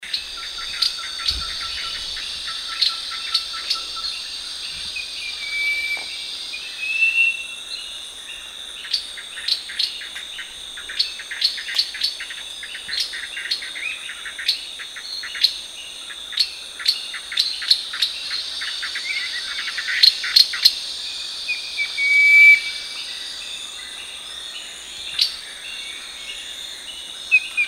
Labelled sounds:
Pale-breasted Illadopsis (Illadopsis rufipennis)
- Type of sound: call, song
- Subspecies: rufipennis
- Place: Korup National Park, Cameroon
- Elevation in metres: 100
- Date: 2012-03-29
- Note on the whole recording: Two birds moving through low understory